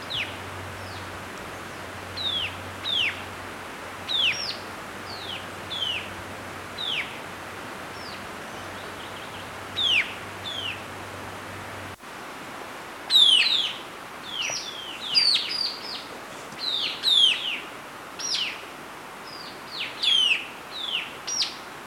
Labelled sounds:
White-capped Tanager (Sericossypha albocristata)
- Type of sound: call